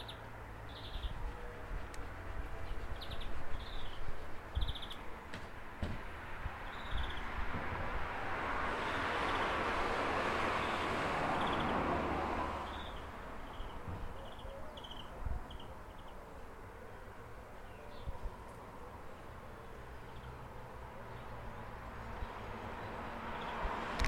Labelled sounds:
European Greenfinch (Chloris chloris)
- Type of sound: call